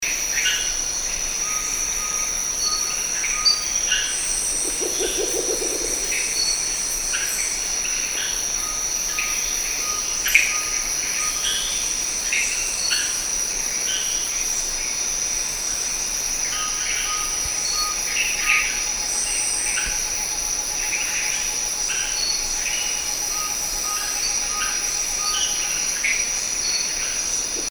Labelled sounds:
Subtropical Pygmy Owl (Glaucidium parkeri)
- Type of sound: song
- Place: Serranía Sadiri, Madidi NP, La Paz, Bolivia
- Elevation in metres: 900
- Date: 2019-10-09 05:20
- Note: the birds around Sadiri seems to have a 4 note song contrary to the more usual three note songs of other tapes